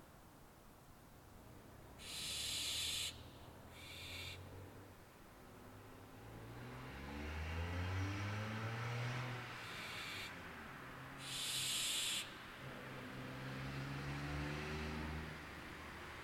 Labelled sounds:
Western Barn Owl (Tyto alba)